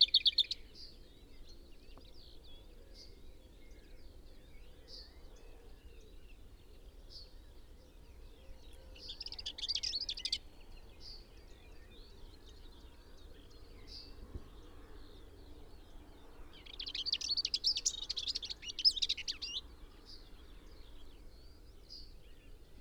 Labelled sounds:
Lesser Whitethroat (Curruca curruca)
- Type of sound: song